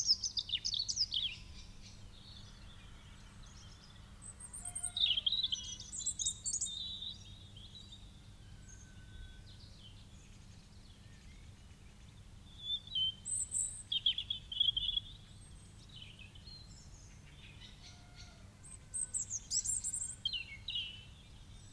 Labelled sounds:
European Robin (Erithacus rubecula)